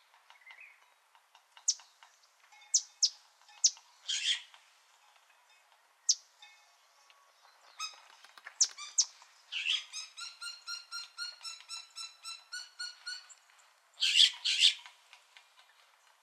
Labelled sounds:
California Scrub Jay (Aphelocoma californica)
- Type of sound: call